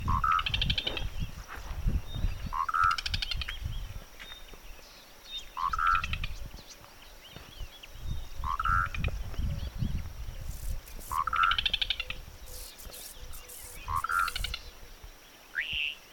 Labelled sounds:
Red-naped Bushshrike (Laniarius ruficeps)
- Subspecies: rufinuchalis
- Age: adult
- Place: Tsavo West National Park, Kenya
- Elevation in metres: 800
- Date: 2020-11-22 12:17
- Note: Birds heard deep in the bush initially. Sound recorded and then briefly played back to them to bring them out for visual confirmation